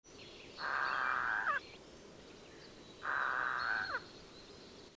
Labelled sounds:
Eurasian Jay (Garrulus glandarius)
- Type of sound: call
- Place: Tivedens National Park, Västergötland, Sweden
- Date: 2011-04-24 07:40